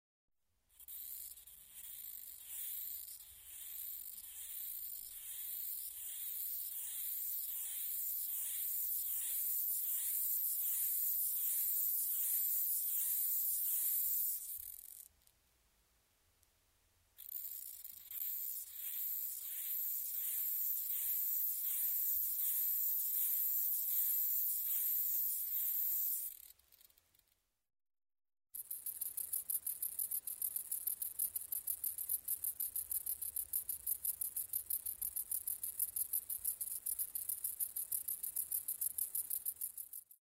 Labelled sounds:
Stripe-winged Grasshopper (Stenobothrus lineatus)
- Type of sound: song
- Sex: male
- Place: Otterlo, Ede, Gelderland, Netherlands
- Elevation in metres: 30
- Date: 1993-07-17 15:00
- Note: calling song followed by a part of the courtship song